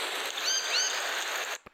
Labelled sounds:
Fieldfare (Turdus pilaris)
- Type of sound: call, flight call
- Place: Gmina Mirsk, lwówecki, Dolnośląskie, Poland
- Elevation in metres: 850
- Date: 2020-10-17 08:00
- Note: Turdus pilaris?